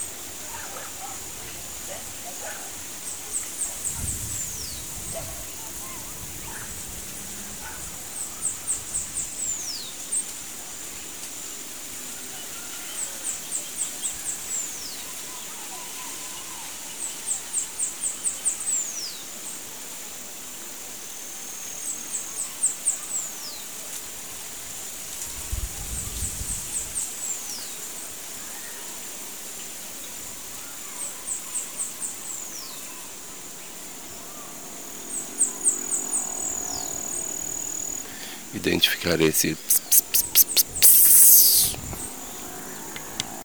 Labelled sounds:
Bananaquit (Coereba flaveola)
- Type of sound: song